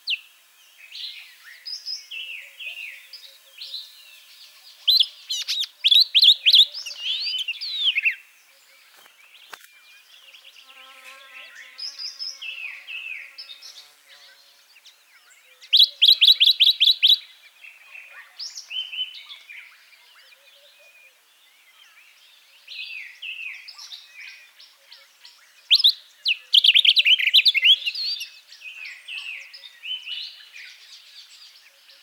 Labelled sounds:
Sombre Greenbul (Andropadus importunus)
- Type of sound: song